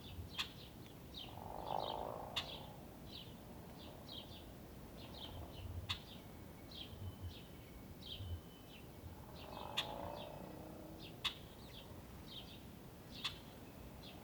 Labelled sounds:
Red-winged Blackbird (Agelaius phoeniceus)
- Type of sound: call